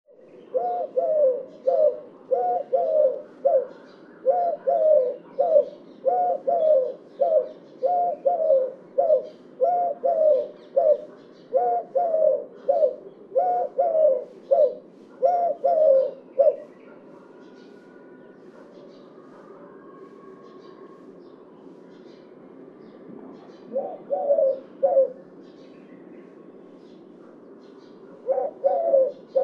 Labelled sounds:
Eurasian Collared Dove (Streptopelia decaocto)
- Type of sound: song
- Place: Jodhpur, Jodhpur, Rajasthan, India
- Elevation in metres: 220
- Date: 2019-02-24 07:00